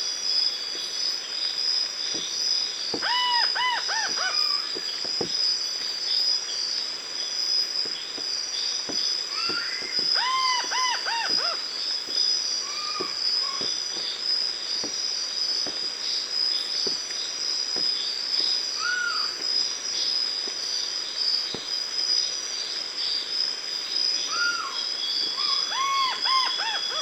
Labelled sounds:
Moluccan Owlet-nightjar (Aegotheles crinifrons)
- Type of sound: song